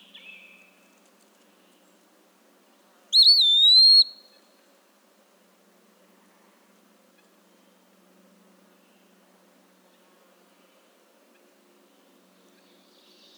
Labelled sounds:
Eastern Wood Pewee (Contopus virens)
- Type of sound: song